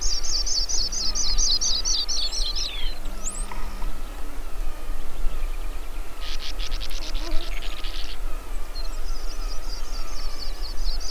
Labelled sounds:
Sprague's Pipit (Anthus spragueii)
- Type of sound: song